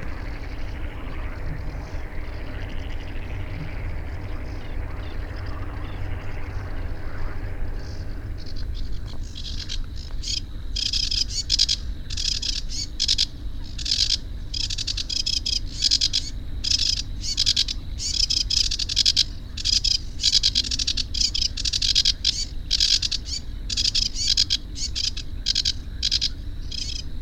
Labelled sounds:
Sedge Warbler (Acrocephalus schoenobaenus)
- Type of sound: song